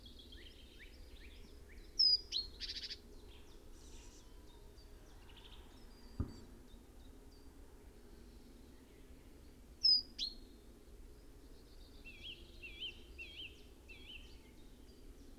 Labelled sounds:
Great Tit (Parus major)
- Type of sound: call
- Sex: male
- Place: Ryedale District (near Helperthorpe), North Yorkshire, England, United Kingdom
- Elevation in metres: 80
- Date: 2014-04-18 07:30
- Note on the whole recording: Great tit calls ... not filtered ... parabolic